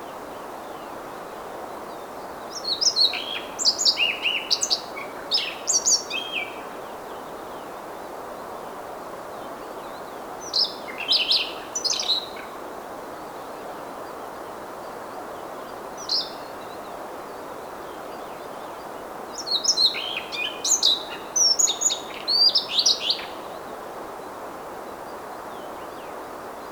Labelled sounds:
Siberian Rubythroat (Calliope calliope)